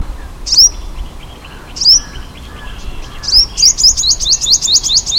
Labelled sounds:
Yellow-throated Bulbul (Pycnonotus xantholaemus)
- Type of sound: call
- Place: Hampi, India
- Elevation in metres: 450
- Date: 2012-01-27 08:00
- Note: In the foreground, a Purple Sunbird is calling. The YTB is in the background - it didn't allow for a very clear recording throughout